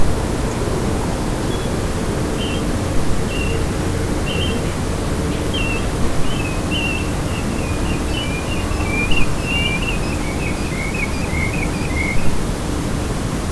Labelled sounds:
European Golden Plover (Pluvialis apricaria)
- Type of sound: call
- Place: Amersfoort, Amersfoort, Utrecht, Netherlands
- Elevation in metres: 10
- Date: 2019-06-21 01:15